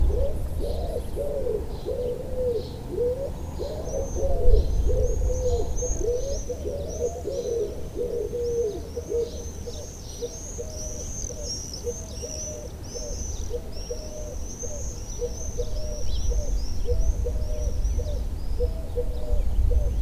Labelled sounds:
Common Swift (Apus apus)
- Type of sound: call, flight call
- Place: Roosendaal, Roosendaal, Noord-Brabant, Netherlands
- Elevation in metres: 10
- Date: 2021-05-30 08:04